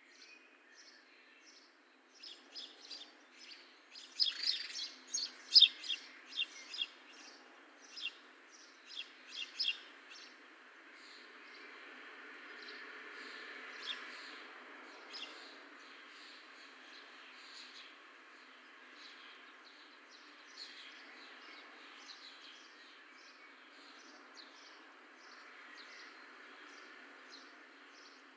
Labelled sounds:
Common Blackbird (Turdus merula)